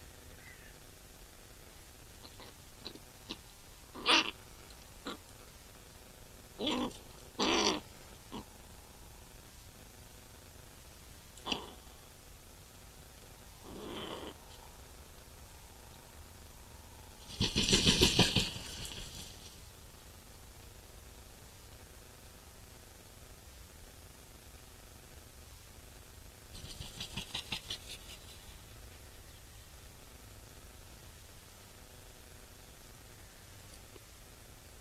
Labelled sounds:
Hooded Crow (Corvus cornix)